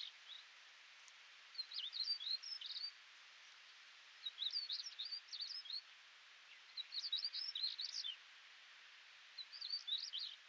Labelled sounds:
European Stonechat (Saxicola rubicola)
- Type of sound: song